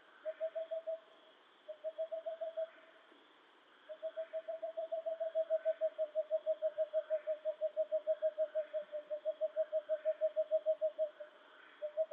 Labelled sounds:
Whiskered Screech Owl (Megascops trichopsis)
- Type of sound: song